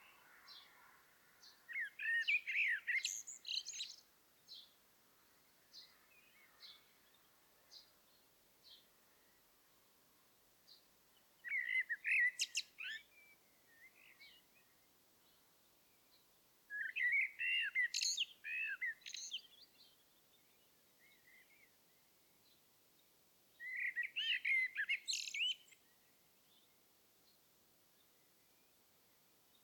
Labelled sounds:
Common Blackbird (Turdus merula)
- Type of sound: song